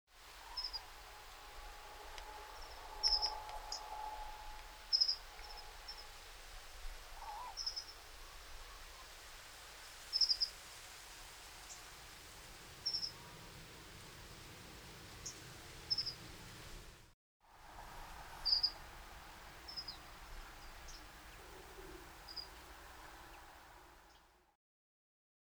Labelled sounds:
Dunnock (Prunella modularis)
- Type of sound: flight call
- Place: Gmina Dzierzgowo (near Brzozowo-Czary), mławski, mazowieckie, Poland
- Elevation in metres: 130
- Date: 2017-09-29 13:30